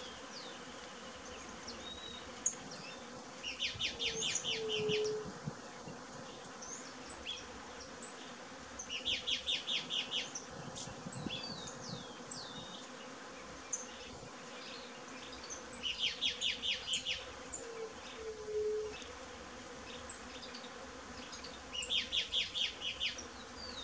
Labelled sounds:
Fuscous Flycatcher (Cnemotriccus fuscatus)